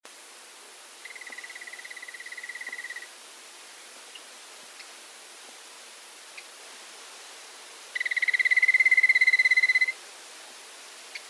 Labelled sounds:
Trilling Gnatwren (Ramphocaenus melanurus)
- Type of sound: call, song
- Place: Cushabatay near main camp, Loreto Region, Peru
- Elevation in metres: 460
- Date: 1996-07-17 10:00
- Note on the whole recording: Vocalizations (first song natural, after playback after about 0:07) from a pair foraging in stunted tropical humid forest on ridgetop